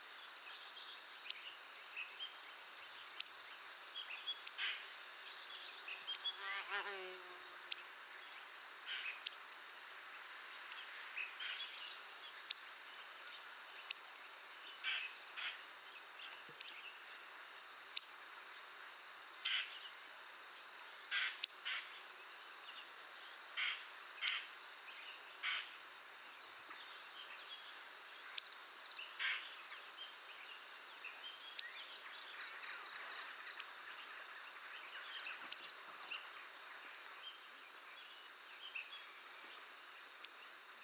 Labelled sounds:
Grey Wagtail (Motacilla cinerea)
- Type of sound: call
- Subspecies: cinerea
- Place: Pak Sha O, Sai Kung District, New Territories, Hong Kong, China
- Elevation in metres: 70
- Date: 2021-11-18 06:30
- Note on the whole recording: Foraging in dry agricultural field. Normalised, low-pass 12dB at 1kHz